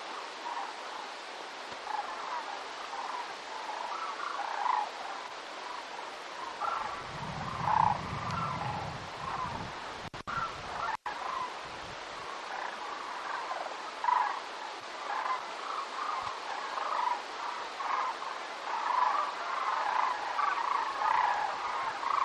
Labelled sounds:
Sandhill Crane (Antigone canadensis)
- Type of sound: call